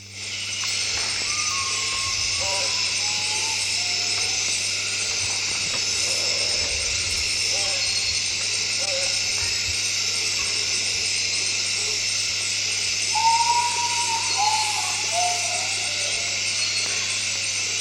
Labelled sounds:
Common Potoo (Nyctibius griseus)
- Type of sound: call
- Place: Yasuni Research Station, Ecuador
- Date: 2002-09-21 20:30
- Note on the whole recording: two loud calls by a close and two by a distant individual. Habitat: Evergreen lowland forest, Terra firme forest, Ridge-top. Ref: EC01A105